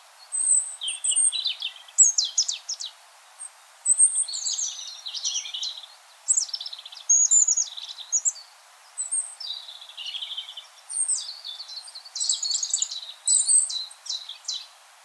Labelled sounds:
European Robin (Erithacus rubecula)